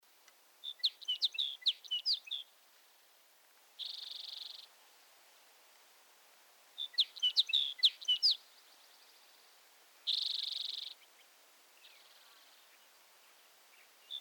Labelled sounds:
Bell's Sparrow (Artemisiospiza belli)
- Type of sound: song
- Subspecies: belli
- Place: Santa Ana River Valley, San Bernardino Mountains, United States
- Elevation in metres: 1800
- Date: 2001-06-03 07:50
- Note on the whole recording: probably 2nd recording of this individual, which is counter-singing to another bird